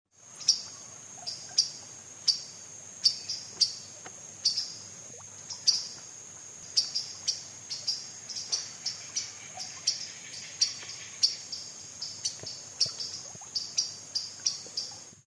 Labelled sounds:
Northern Waterthrush (Parkesia noveboracensis)
- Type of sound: call
- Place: Los Guatuzos, Nicaragua
- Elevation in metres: 0